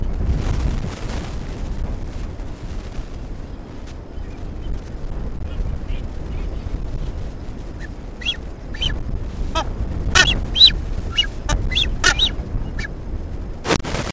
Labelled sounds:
Masked Booby (Sula dactylatra)
- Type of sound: call
- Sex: female, male
- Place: Tromelin Island, France
- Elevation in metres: 10
- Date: 2013-05-18 16:00